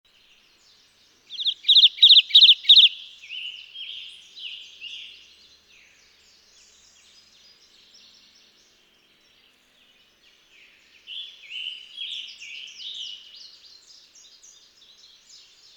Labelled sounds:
Kentucky Warbler (Geothlypis formosa)
- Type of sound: song
- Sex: male
- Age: adult
- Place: Elsen's Hill, DuPage County, Illinois, United States
- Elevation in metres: 240
- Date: 2022-05-12 06:12
- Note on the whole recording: The first two songs are sung from the ground. For the remaining of the recording, he sings from a perch approximately twenty feet/six meters above ground in a Kentucky coffeetree